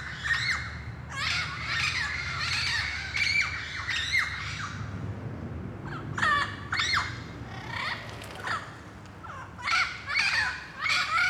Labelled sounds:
Yellow-headed Amazon (Amazona oratrix)
- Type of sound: call